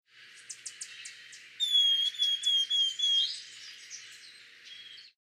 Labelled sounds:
Cinnamon Becard (Pachyramphus cinnamomeus)
- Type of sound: song
- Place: La Selva biological station, Heredia, Costa Rica
- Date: 2010-03-13 17:45